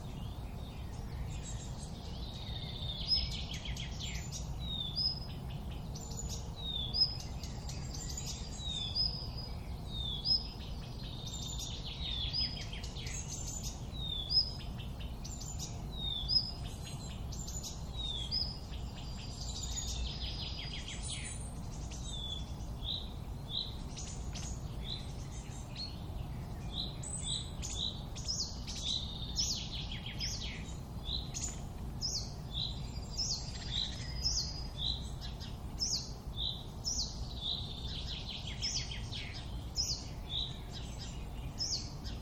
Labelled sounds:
Blyth's Reed Warbler (Acrocephalus dumetorum)
- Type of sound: imitation, song, mimicry/imitation
- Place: Region Hannover (near Langenhagen), Niedersachsen, Germany
- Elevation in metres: 50
- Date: 2021-06-24 05:58